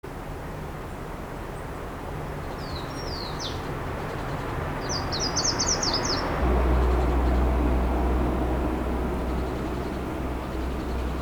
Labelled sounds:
Slate-throated Whitestart (Myioborus miniatus)
- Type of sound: song
- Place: Poás Volcano National Park, Poás, Alajuela, Costa Rica
- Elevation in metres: 2500
- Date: 2017-01-25 08:30